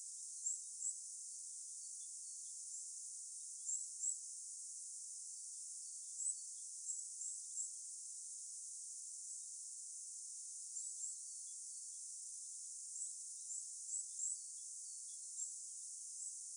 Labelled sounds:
Goldcrest (Regulus regulus)
- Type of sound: call